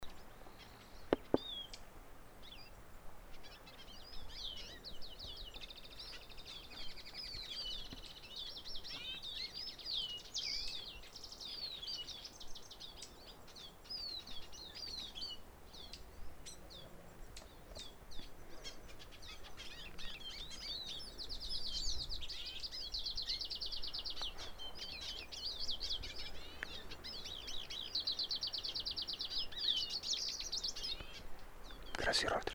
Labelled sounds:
Thick-billed Siskin (Spinus crassirostris)
- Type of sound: song
- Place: Azul Pampa, Jujuy, Argentina
- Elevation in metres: 3500
- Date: 2012-02-12 10:00
- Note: 'Nek' calls from Carduelis atrata